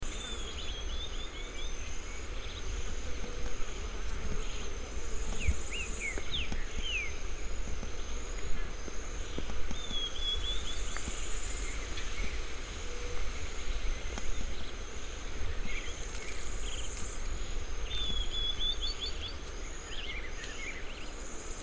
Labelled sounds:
Chestnut-crowned Becard (Pachyramphus castaneus)
- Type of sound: song
- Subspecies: castaneus
- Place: Forestal Belga (Cruce Caballero), San Pedro, Misiones, Argentina
- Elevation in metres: 420
- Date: 2019-10-11 10:00
- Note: BLL519-06 "AVES ARGENTINAS/AOP Inventario Fauna"